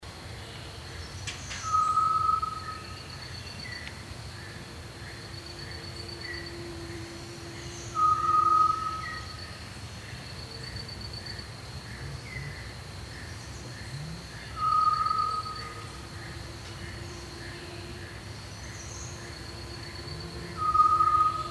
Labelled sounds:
Grey Tinamou (Tinamus tao)
- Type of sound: advertising song of female
- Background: Ramphastos sulfuratus (song), Geotrygon linearis (song), Turdus flavipes (call), Henicorhina (song)
- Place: Magdalena: San Lorenzo ridge, Sierra Nevada de Santa Marta, Colombia
- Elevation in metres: 1750
- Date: 2007-02-05 07:20
- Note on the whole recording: Humid forest. Krabbe (2008) cut 1. Tape reference: B 101-123, -146